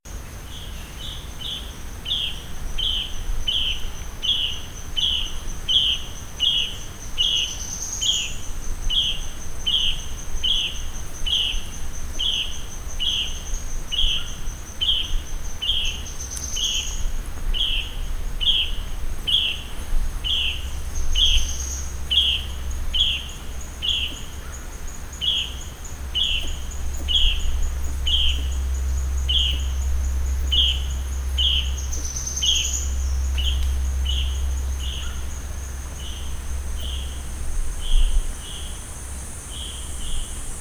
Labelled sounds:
White-breasted Wood Wren (Henicorhina leucosticta)
- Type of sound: song
- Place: Plantation Road, Panama Province, Panama
- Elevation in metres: 170
- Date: 2017-12-23 10:24
- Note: A different wren from that in XC397540. Uncut recording normalized to -3 dB